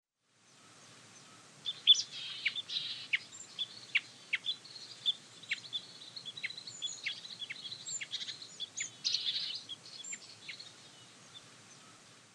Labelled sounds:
Parrot Crossbill (Loxia pytyopsittacus)
- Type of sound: call, flight call
- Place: Slätmossen, Östervåla area, Uppland, Sweden
- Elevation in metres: 80
- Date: 2013-03-09 09:30
- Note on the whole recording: Flight and excitement calls by two pairs of Parrot Crossbills, after playing Pygmy Owl sounds